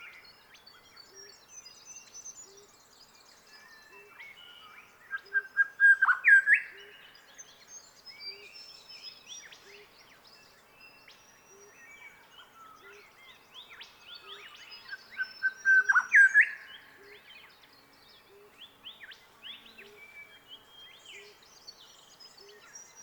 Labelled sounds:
Grey Shrikethrush (Colluricincla harmonica)
- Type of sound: call